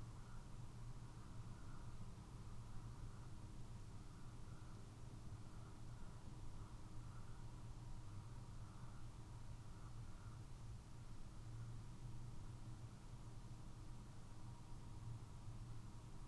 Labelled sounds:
Tawny Owl (Strix aluco)
- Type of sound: call